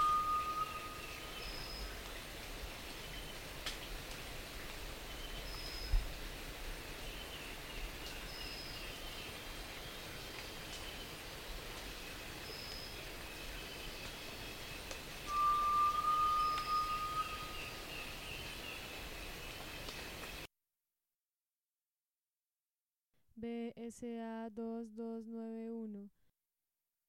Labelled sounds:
Cinereous Tinamou (Crypturellus cinereus)
- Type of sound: song